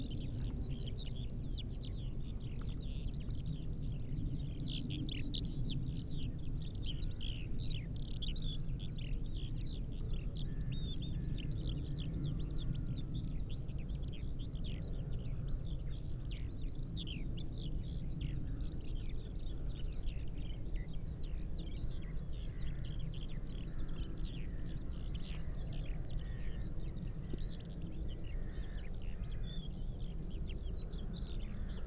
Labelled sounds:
Eurasian Skylark (Alauda arvensis)
- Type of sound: song
- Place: Ryedale District (near West Heslerton), North Yorkshire, England, United Kingdom
- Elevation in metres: 170
- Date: 2018-01-30 08:52